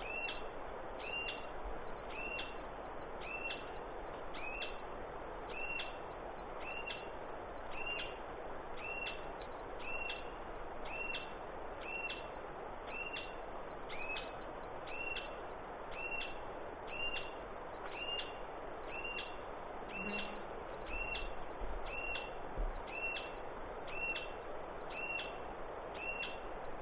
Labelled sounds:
Bluish-fronted Jacamar (Galbula cyanescens)
- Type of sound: call